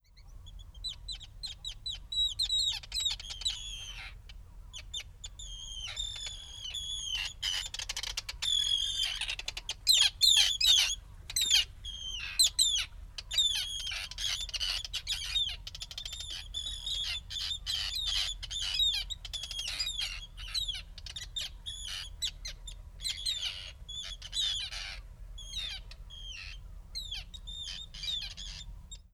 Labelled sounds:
Arctic Tern (Sterna paradisaea)
- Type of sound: flight call
- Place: Holmsund, Västerbottens län, Sweden
- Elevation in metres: 0
- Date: 2019-05-19 06:00
- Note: Courtship flight